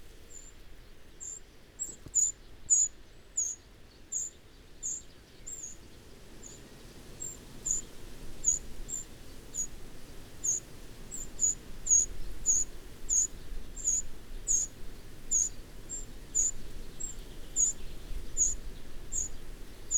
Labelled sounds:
Eurasian Wren (Troglodytes troglodytes)
- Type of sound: begging call, call
- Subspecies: troglodytes
- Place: Ryedale District (near West Lutton), North Yorkshire, England, United Kingdom
- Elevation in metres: 90
- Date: 2022-06-11 06:41